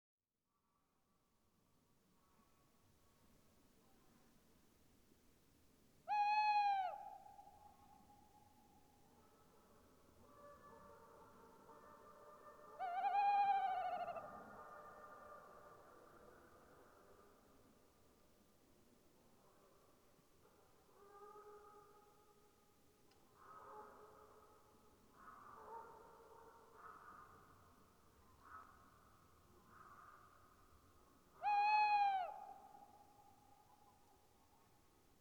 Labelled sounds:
Tawny Owl (Strix aluco)
- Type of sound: song
- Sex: male
- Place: Ryholm, Västergötland, Sweden
- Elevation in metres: 90
- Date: 2015-03-21 19:53